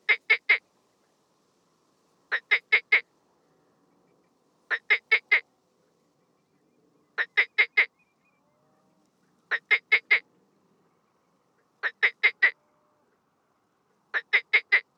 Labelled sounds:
Balkan frog (Pelophylax kurtmuelleri)
- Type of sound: advertisement call